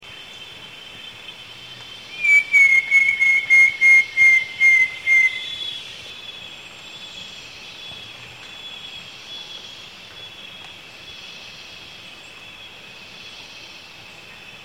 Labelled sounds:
Streak-chested Antpitta (Hylopezus perspicillatus)
- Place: Rio Platano Biosphere Reserve, Honduras
- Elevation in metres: 200
- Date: 2009-04-29
- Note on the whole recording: calling from riverine palm understory